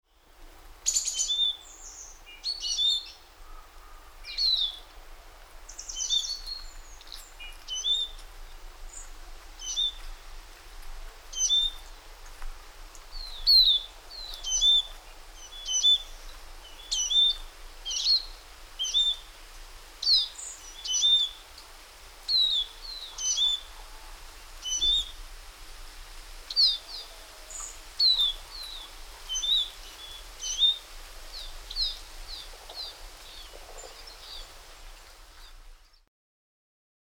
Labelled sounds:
Eurasian Siskin (Spinus spinus)
- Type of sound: call
- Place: Gmina Dzierzgowo, Mława County, Masovian Voivodeship, Poland
- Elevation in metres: 140
- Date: 2018-10-16 12:00